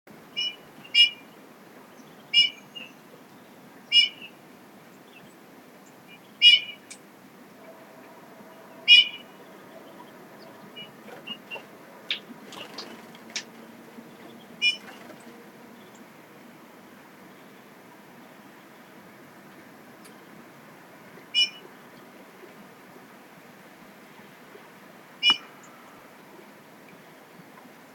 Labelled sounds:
Eurasian Bullfinch (Pyrrhula pyrrhula)
- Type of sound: call
- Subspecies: pyrrhula
- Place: Garmisch-Partenkirchen (near Mittenwald), Oberbayern, Bayern, Germany
- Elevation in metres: 900
- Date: 2017-11-29 16:00
- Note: noise filter, bird about 3 m from recorder